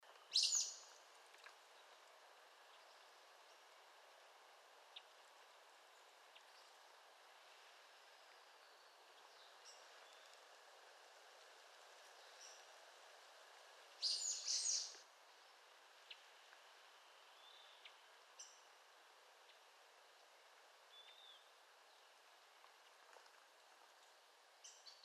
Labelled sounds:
Sulphur-bellied Flycatcher (Myiodynastes luteiventris)
- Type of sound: call
- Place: Rancho Santa Barbara, Sonora, Mexico
- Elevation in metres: 1300
- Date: 2018-05-11 05:54